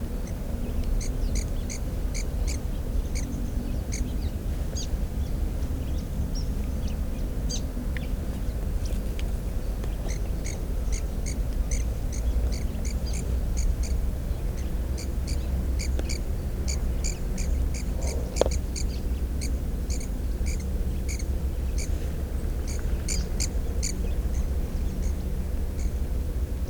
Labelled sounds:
Berylline Hummingbird (Saucerottia beryllina)
- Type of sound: call
- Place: Mx, Distrito Federal, Xochimilco, Mexico
- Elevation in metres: 2200
- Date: 2020-10-03 07:30